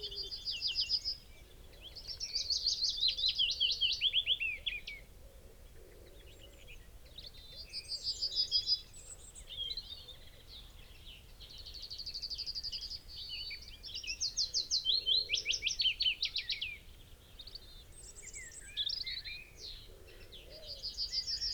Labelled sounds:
Willow Warbler (Phylloscopus trochilus)
- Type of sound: song